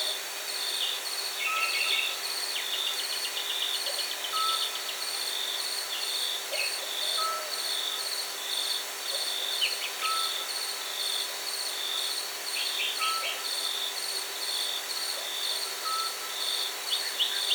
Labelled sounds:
Eurasian Scops Owl (Otus scops)
- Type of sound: song